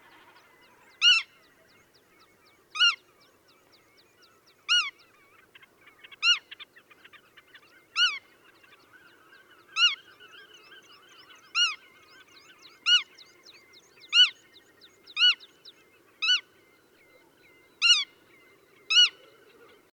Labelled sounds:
Black-tailed Godwit (Limosa limosa)
- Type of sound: alarm call